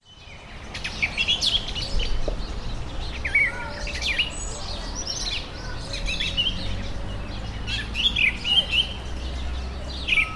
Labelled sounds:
Song Thrush (Turdus philomelos)
- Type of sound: song
- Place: Al Marfa Hospital Park, Al Gharbia, Abu Dhabi, United Arab Emirates
- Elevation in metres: 40
- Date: 2015-02-08 08:30
- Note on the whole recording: Bird singing from cover in tree in small urban park